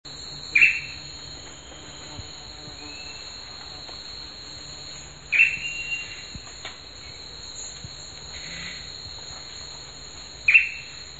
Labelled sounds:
Black-faced Antthrush (Formicarius analis)
- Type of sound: call
- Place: La Selva Lodge, Sucumbios/Napo, Ecuador
- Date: 1990-07-27